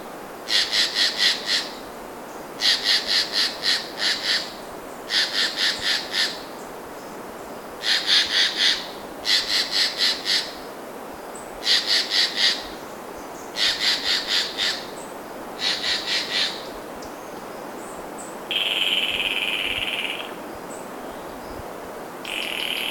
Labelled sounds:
Inca Jay (Cyanocorax yncas)
- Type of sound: call
- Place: El Incienso, Peru
- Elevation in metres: 2100
- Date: 2016-10-07 09:00